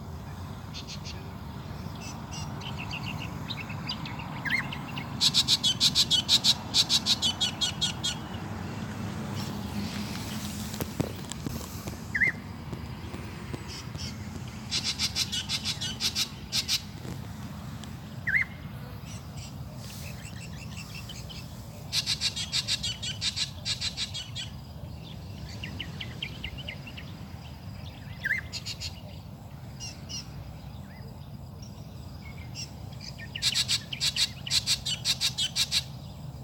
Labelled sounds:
Spangled Drongo (Dicrurus bracteatus)
- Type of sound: song